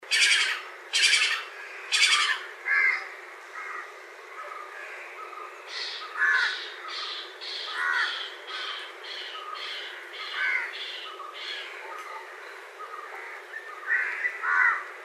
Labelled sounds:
Spotted Owlet (Athene brama)
- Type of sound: call
- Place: Tiswadi (near Dona Paula), North Goa, Goa, India
- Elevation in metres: 20
- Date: 2011-12-27 07:00